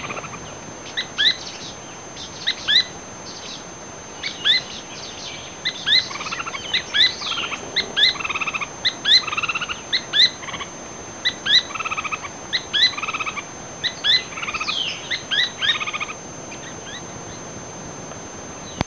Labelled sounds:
Apurimac Spinetail (Synallaxis courseni)
- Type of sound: song
- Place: Bosque Ampay, Apurimac, Peru
- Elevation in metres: 2600
- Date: 2004-04-18 11:00